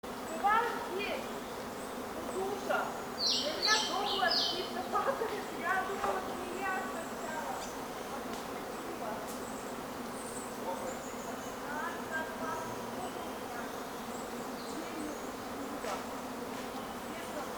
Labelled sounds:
Eastern Crowned Warbler (Phylloscopus coronatus)
- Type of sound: song
- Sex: male
- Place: Linevichi, gorod Ussuriysk, Primorskiy kray, Russian Federation
- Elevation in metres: 120
- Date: 2015-06-20 10:00